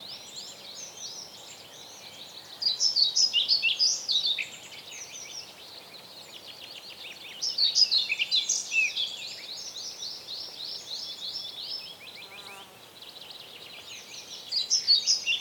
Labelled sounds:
European Pied Flycatcher (Ficedula hypoleuca)
- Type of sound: song
- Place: Kalmthout, Antwerpen, Vlaanderen, Belgium
- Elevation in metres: 20
- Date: 2020-04-23 00:00